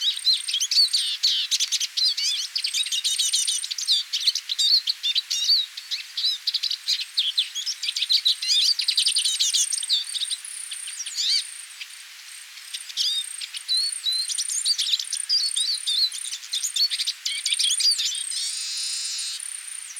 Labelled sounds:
Eurasian Siskin (Spinus spinus)
- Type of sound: song
- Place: Sør-Fron, Oppland, Norway
- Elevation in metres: 800
- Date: 2015-04-02 07:00